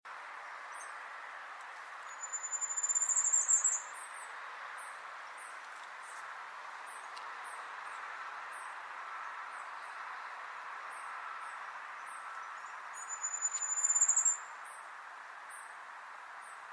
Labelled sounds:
Common Firecrest (Regulus ignicapilla)
- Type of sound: song
- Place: Imediações do Quartel Militar de Braga (near Braga), Braga, Portugal
- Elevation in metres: 190
- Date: 2020-05-20 8:10